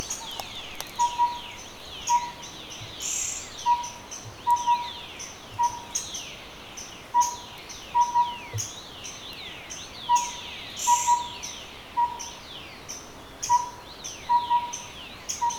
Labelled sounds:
Collared Owlet (Taenioptynx brodiei)
- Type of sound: song
- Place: Lalashan, Taiwan
- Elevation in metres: 1600
- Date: 2021-04-06 17:30